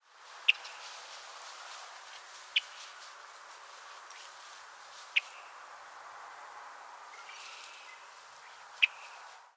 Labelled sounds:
Red-winged Blackbird (Agelaius phoeniceus)
- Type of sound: call, song
- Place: Crow Valley, Weld County, Colorado, United States
- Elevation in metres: 1500
- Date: 2017-03-13 11:12
- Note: Bird was sitting in a 15 foot willow along a small stream clucking